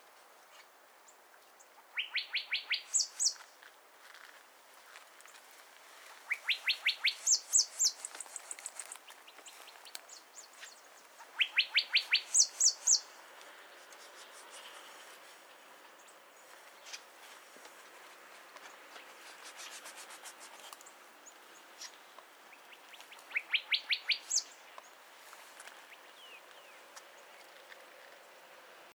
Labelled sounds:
Tit-like Dacnis (Xenodacnis parina)
- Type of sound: song